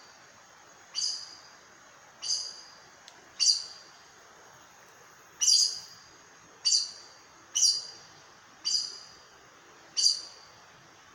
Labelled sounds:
Collared Aracari (Pteroglossus torquatus)
- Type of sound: song